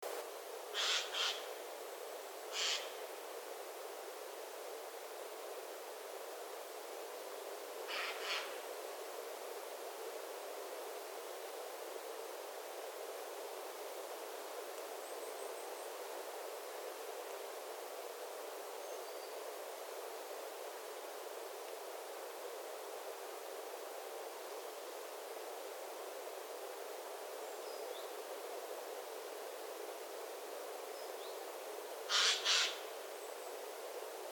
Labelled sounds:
Eurasian Jay (Garrulus glandarius)
- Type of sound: call
- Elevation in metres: 500
- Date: 2016-10-25 13:30
- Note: "Rätschen" -- in mixed forest - sound was trapped